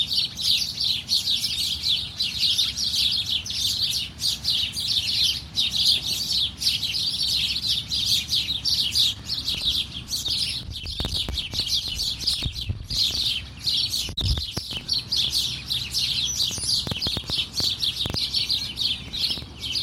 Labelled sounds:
House Sparrow (Passer domesticus)
- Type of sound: call
- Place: 10 (near Bossier City), Bossier Parish, Louisiana, United States
- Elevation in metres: 50
- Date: 2015-05-25 06:00
- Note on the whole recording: Typical late spring pre-dawn-thru dawn gathering of House Sparrow- here, in crape myrtle near parking lot